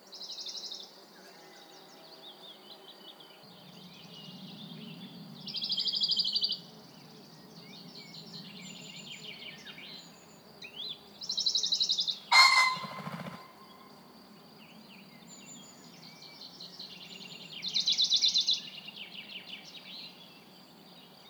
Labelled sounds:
Common Pheasant (Phasianus colchicus)
- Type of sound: song